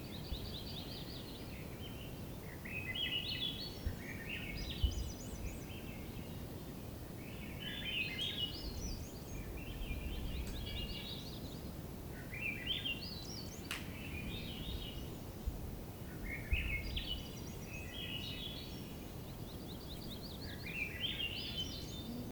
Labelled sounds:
Swainson's Thrush (Catharus ustulatus)
- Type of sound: song